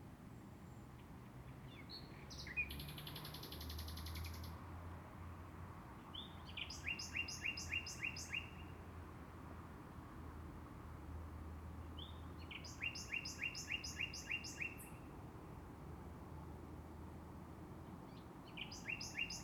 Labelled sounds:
Common Nightingale (Luscinia megarhynchos)
- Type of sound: song